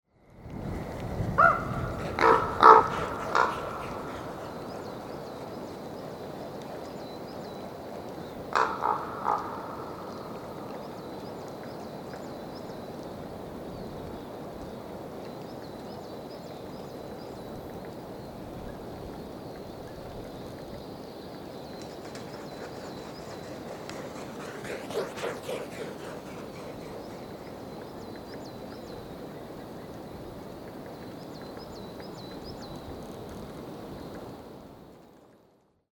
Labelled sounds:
Northern Raven (Corvus corax)
- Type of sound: call, flight call
- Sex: female, male
- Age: adult
- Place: Gmina Augustów (near Augustów), Augustów County, Podlaskie Voivodeship, Poland
- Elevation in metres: 120
- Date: 2023-12-15 6:00